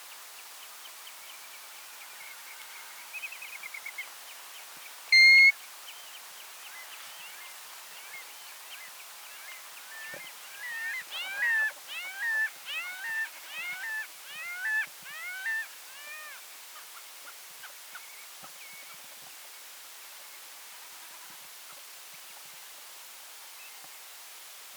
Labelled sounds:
European Golden Plover (Pluvialis apricaria)
- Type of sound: alarm call